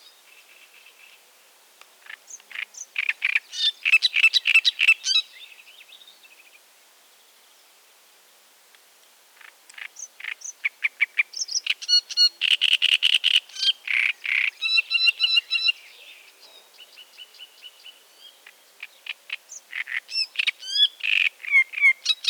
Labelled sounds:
Great Reed Warbler (Acrocephalus arundinaceus)
- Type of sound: song